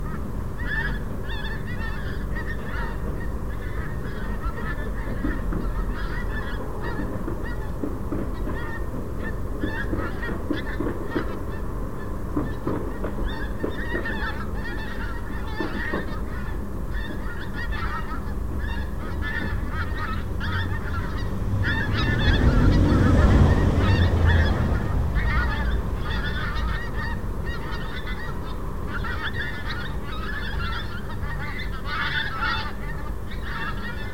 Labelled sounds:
Pink-footed Goose (Anser brachyrhynchus)
- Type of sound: flight call, nocturnal flight call
- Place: Great Britain (near Hunmanby), North Yorkshire, England, United Kingdom
- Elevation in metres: 60
- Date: 2020-12-15 18:25